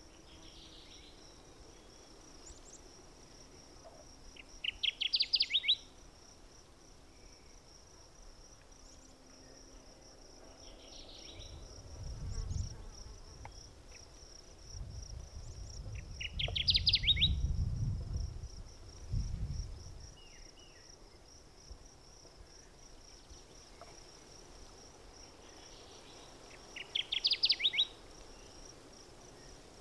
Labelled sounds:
Kirtland's Warbler (Setophaga kirtlandii)
- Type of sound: song